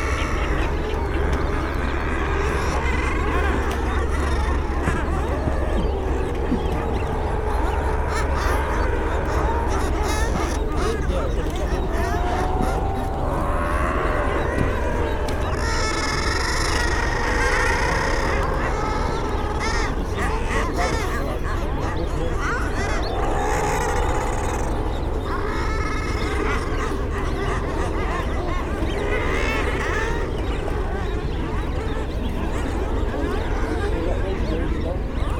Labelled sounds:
Common Murre (Uria aalge)